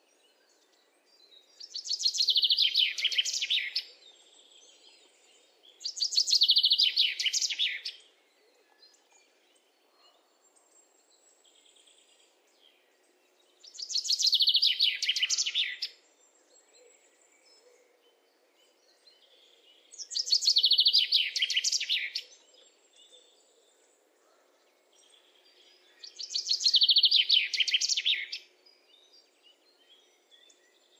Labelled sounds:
Common Chaffinch (Fringilla coelebs)
- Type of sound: song